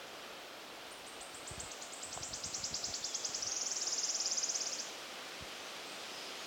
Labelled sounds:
Wood Warbler (Phylloscopus sibilatrix)
- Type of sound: song
- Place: Arelaune-en-Seine, Seine-Maritime, Normandie, France
- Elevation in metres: 70
- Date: 2020-05-23 12:30